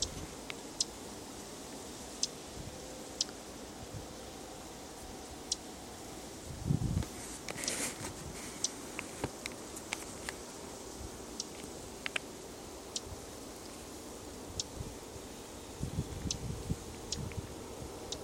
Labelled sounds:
Dusky Warbler (Phylloscopus fuscatus)
- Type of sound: call
- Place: Gmina Czarnków (near Czarnkow), Czarnków-Trzcianka County, Greater Poland Voivodeship, Poland
- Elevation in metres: 40
- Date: 2021-10-28 11:38